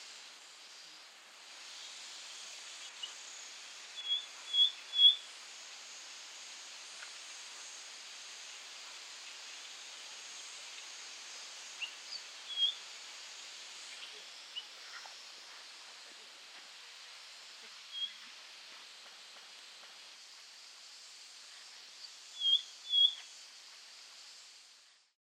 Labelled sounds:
Western Black-headed Batis (Batis erlangeri)
- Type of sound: song